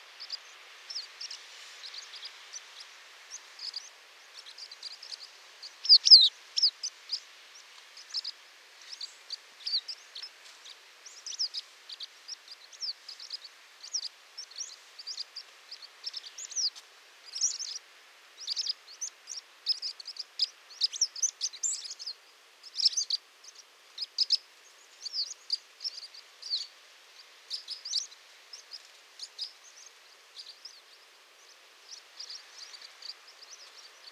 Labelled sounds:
Western Yellow Wagtail (Motacilla flava)
- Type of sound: flight call